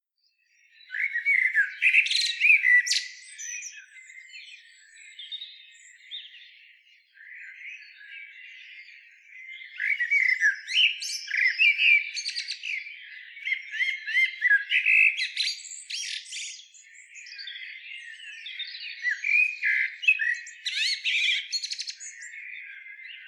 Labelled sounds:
Common Blackbird (Turdus merula)
- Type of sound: song
- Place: Essen-Werden, Ruhrgebiet, Nordrhein-Westfalen, Germany
- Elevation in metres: 90
- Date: 2016-05-28 04:36